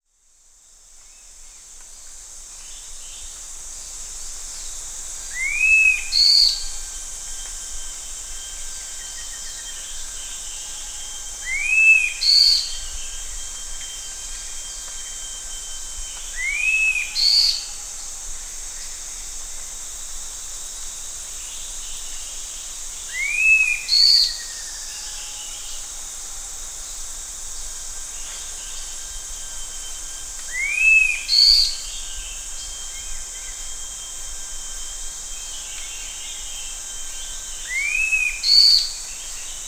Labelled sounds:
White-necked Babbler (Stachyris leucotis)
- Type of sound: call
- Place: Danum Valley, Sabah, Borneo, Malaysia
- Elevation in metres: 300